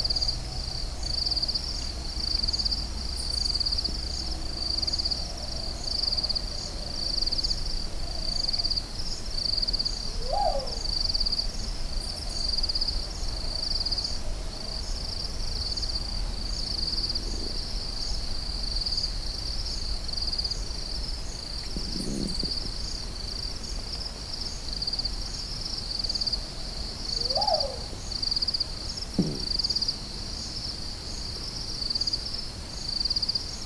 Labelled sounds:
African Wood Owl (Strix woodfordii)
- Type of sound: call